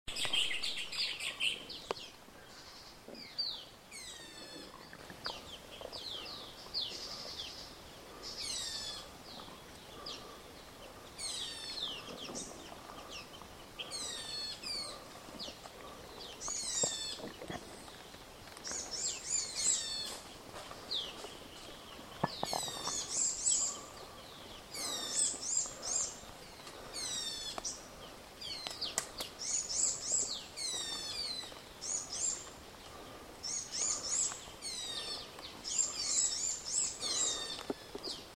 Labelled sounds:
Moheli Bulbul (Hypsipetes moheliensis)
- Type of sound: call
- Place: Miringoni, Comoros
- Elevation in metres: 160
- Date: 2014-12-08 09:30
- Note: Much darker grey below than Grande Comore Bulbul, with a heavier base to the longer bill. The nasal"whee" note is a typical call